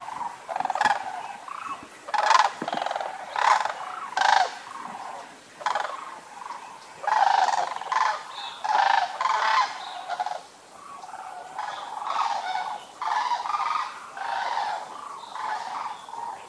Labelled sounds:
Sandhill Crane (Antigone canadensis)
- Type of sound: flight call
- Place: Potholes State Park, Grant County, Washington, United States
- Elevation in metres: 320
- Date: 2017-09-23 06:30
- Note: Flock moving from their evening roost to their daytime feeding area. Campground was near a large reservoir surrounded by dry scrub and sage habitat